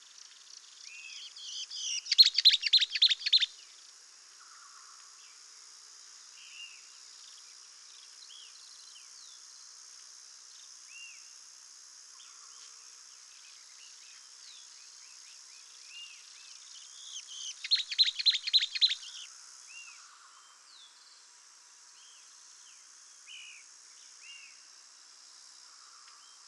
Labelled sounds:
Des Murs's Wiretail (Sylviorthorhynchus desmurii)
- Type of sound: song